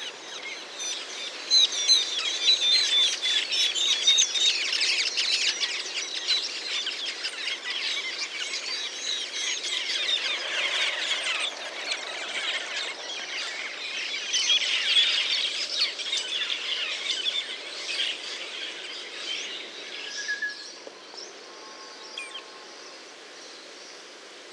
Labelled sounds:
Metallic Starling (Aplonis metallica)
- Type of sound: song